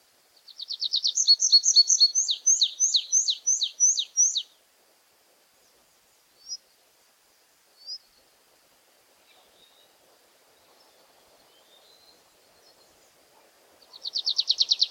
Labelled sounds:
Semicollared Flycatcher (Ficedula semitorquata)
- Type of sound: song